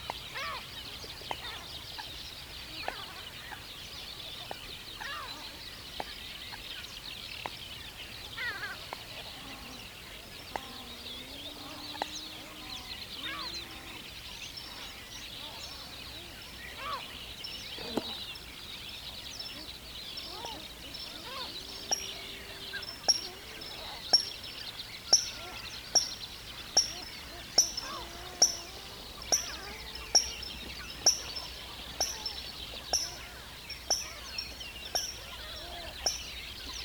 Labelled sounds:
Eurasian Coot (Fulica atra)